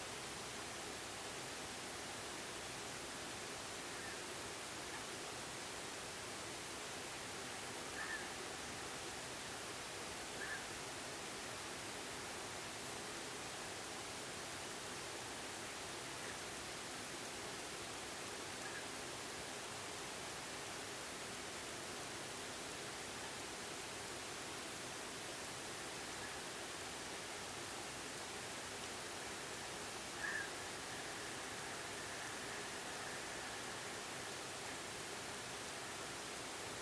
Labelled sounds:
Eurasian Coot (Fulica atra)
- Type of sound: nocturnal flight call